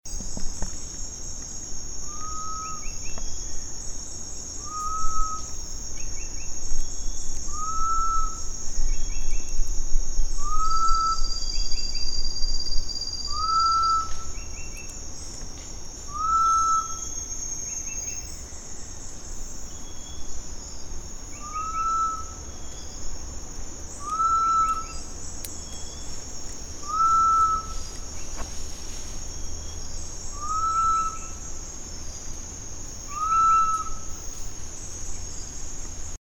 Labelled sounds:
Tawny-faced Quail (Rhynchortyx cinctus)
- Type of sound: call
- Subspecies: cinctus
- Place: Altos del Torreón, Altos de Cerro Azul, Panama
- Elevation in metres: 800
- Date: 2014-02-14 17:30